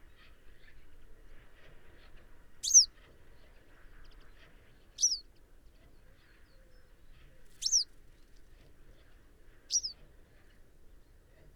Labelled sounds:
Western Yellow Wagtail (Motacilla flava)